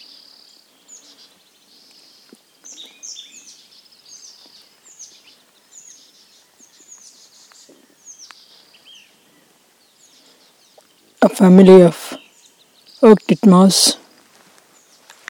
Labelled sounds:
Oak Titmouse (Baeolophus inornatus)